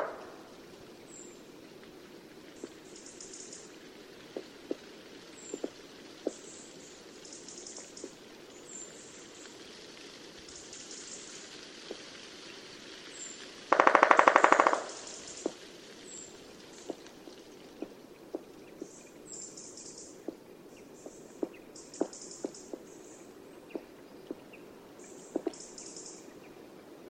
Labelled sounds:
Eurasian Three-toed Woodpecker (Picoides tridactylus)
- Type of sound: drumming